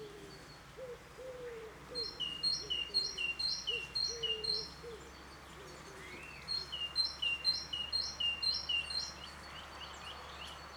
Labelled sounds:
Great Tit (Parus major)
- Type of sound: song